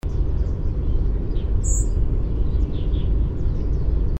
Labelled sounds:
Eyebrowed Thrush (Turdus obscurus)
- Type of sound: call
- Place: Yangkou, Rudong, China
- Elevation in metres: 0
- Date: 2015-05-07 08:00